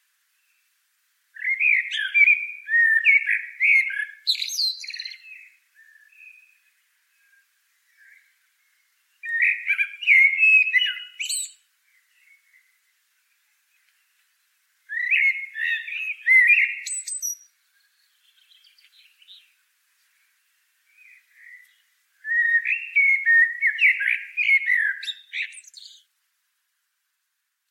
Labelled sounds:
Common Blackbird (Turdus merula)
- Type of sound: song